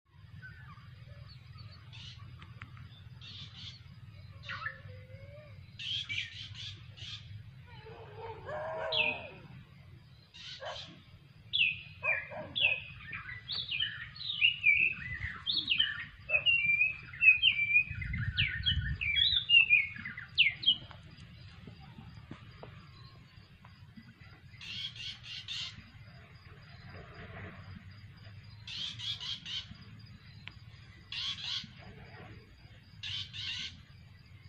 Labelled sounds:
Spotted Palm Thrush (Cichladusa guttata)
- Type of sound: call, song
- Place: Mandegee farm, oloitoktok, Kenya
- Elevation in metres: 1500
- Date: 2021-02-08 19:07
- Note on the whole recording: two birds heard calling in bushes near cultivations